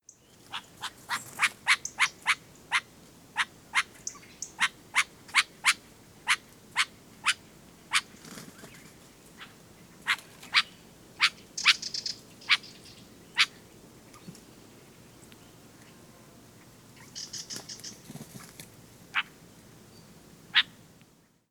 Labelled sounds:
White-spectacled Bulbul (Pycnonotus xanthopygos)
- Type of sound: alarm call
- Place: Yumurtalık Lagünleri Milli Parkı (Halep çamı ormanı), Adana, Turkey
- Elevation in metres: 0
- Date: 2020-12-27 14:15